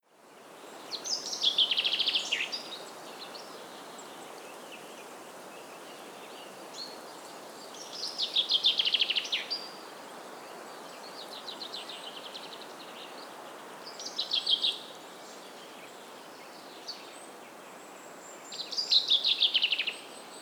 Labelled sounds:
Common Chaffinch (Fringilla coelebs)
- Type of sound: song
- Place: Sainte-Colombe-sur-Guette, Aude, Occitanie, France
- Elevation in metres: 1300
- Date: 2021-02-21 08:15